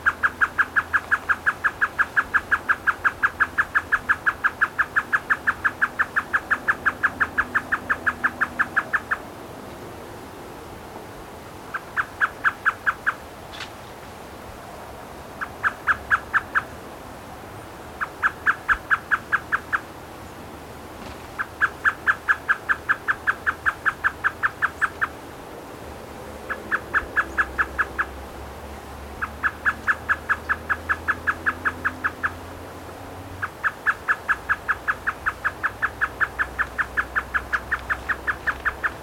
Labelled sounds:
Blackish Tapaculo (Scytalopus latrans)
- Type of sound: song